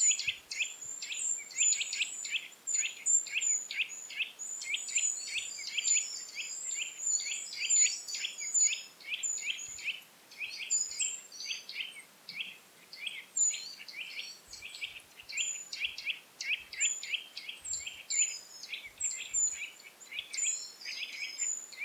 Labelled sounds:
Eurasian Nuthatch (Sitta europaea)